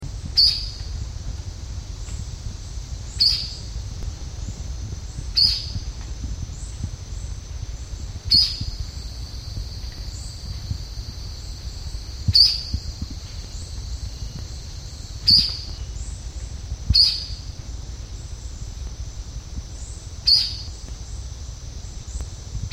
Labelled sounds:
Plain-brown Woodcreeper (Dendrocincla fuliginosa)
- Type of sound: call
- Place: Pipeline Road, Colon, Panama
- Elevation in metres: 150
- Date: 2007-07-24 13:00